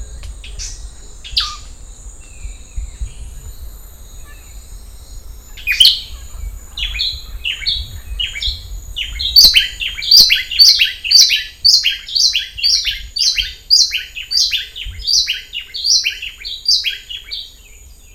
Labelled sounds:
Riverside Wren (Cantorchilus semibadius)
- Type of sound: song